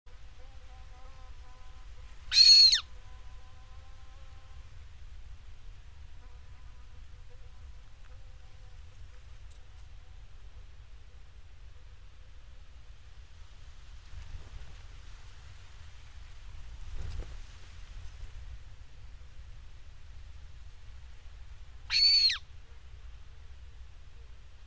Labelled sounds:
Montagu's Harrier (Circus pygargus)
- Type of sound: call
- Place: Sierra Norte de Sevilla (near Gerena), Sevilla, Andalucía, Spain
- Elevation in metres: 60
- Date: 2017-04-06